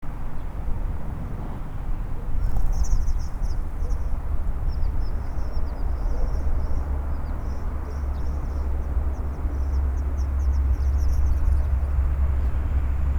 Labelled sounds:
Horned Lark (Eremophila alpestris)
- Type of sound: flight call
- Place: Noyabrsk, Gorod Noyabr'sk, Yamalo-Nenetskiy, Russian Federation
- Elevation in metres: 120
- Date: 2018-05-28 08:30